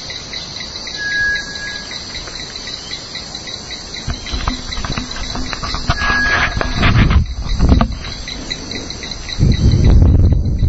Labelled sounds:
Cinereous Tinamou (Crypturellus cinereus)